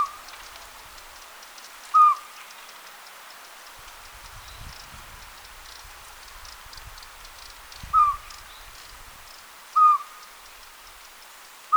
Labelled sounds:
Baja Pygmy Owl (Glaucidium hoskinsii)
- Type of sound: call